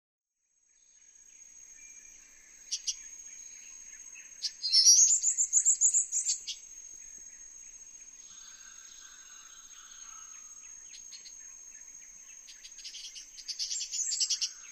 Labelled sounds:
Yellow-eyed Black Flycatcher (Melaenornis ardesiacus)
- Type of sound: call
- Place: Ruhija, Bwindi Impenetrable Forest, Kisoro, Western Region, Uganda
- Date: 2022-06-29 10:00